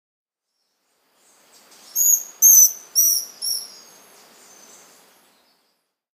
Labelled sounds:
Saw-billed Hermit (Ramphodon naevius)
- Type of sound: flight call
- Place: Guarau, Peruibe, Sao Paulo, Brazil
- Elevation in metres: 30
- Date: 2021-06-03 07:17